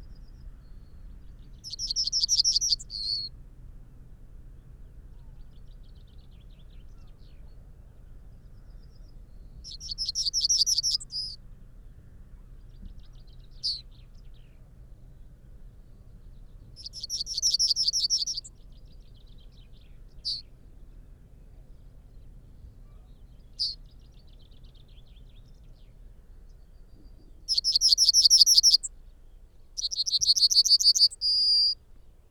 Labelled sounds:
Yellowhammer (Emberiza citrinella)
- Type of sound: song